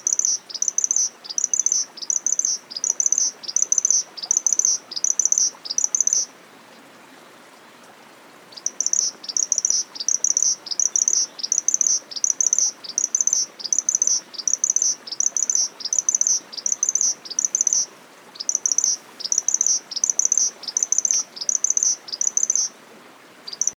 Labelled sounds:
Spotted Bush Warbler (Locustella thoracica)
- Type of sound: song